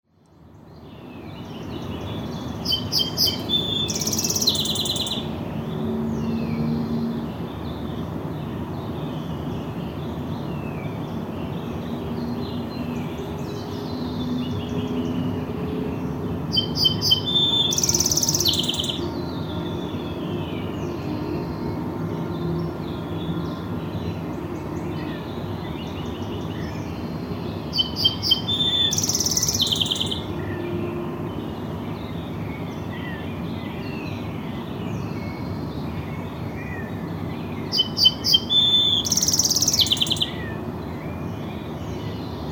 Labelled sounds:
Song Sparrow (Melospiza melodia)
- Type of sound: song
- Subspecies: mexicana
- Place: Álvaro Obregón, Ciudad de México, Mexico
- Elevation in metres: 2300
- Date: 2022-03-15 06:24